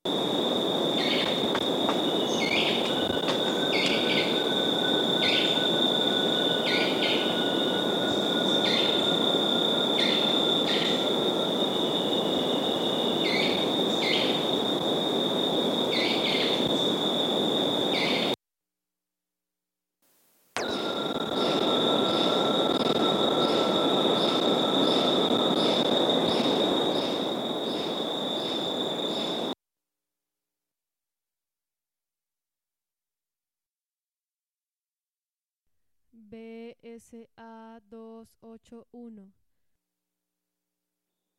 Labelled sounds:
Schwartz's Antthrush (Chamaeza turdina)
- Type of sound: song
- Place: PNN Picachos, San vicente del Caguán, Caquetá, Colombia
- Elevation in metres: 1300
- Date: 1997-11-01